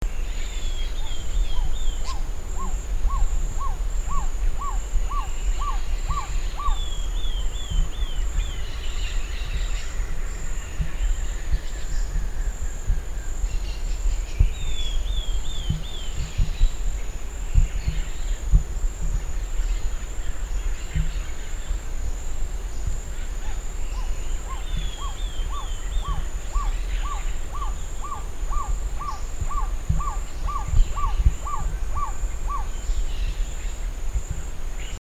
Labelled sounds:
Black-tailed Trogon (Trogon melanurus)
- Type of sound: song
- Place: Ramal Seringal Cachoeira, Xapuri, Acre, Brazil
- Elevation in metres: 260
- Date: 2013-06-23 07:30